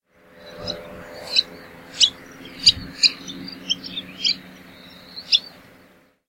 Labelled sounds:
Sanderling (Calidris alba)
- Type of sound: call
- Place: Terceira, Açores, Portugal
- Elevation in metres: 20
- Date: 2011-10-11 07:00